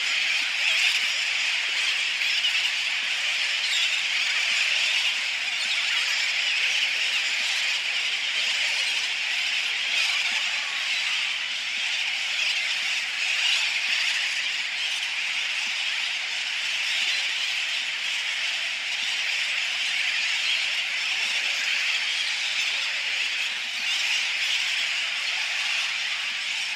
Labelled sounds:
Sooty Tern (Onychoprion fuscatus)
- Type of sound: call